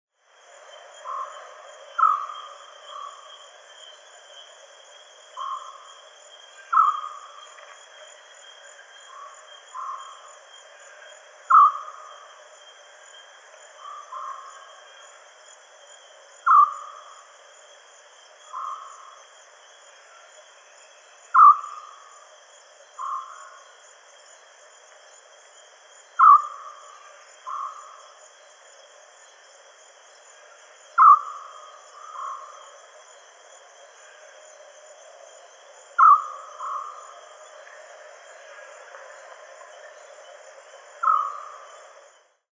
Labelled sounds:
African Scops Owl (Otus senegalensis)